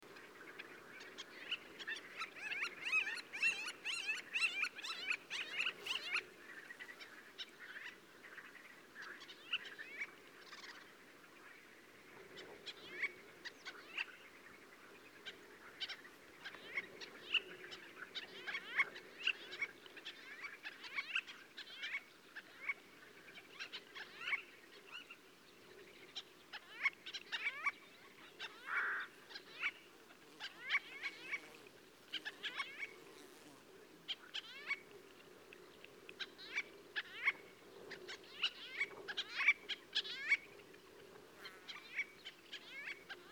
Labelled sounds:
White-tailed Lapwing (Vanellus leucurus)
- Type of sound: call
- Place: Komsomolskoe/Kazakhstan, Kazakhstan
- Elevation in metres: 226
- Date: 2011-04-12 11:03
- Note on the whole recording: 10 individuals